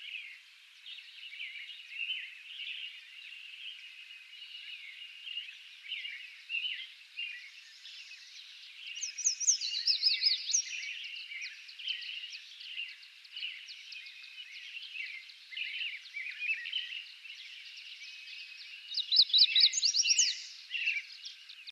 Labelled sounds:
American Yellow Warbler (Setophaga aestiva)
- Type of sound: dawn song